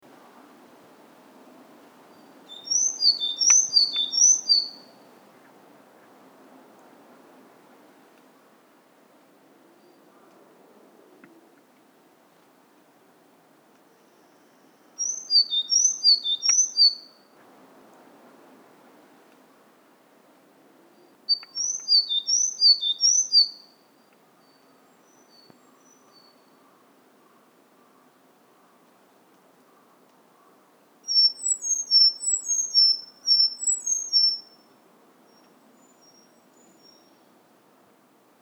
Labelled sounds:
Sakhalin Leaf Warbler (Phylloscopus borealoides)
- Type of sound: song
- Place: Lake Furen (site 3) Hokkaido, Japan
- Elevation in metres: 20
- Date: 2013-06-23 06:19
- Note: Mided Deciduous-Pine woodland, mid storey. Same bird as XC155651, XC155652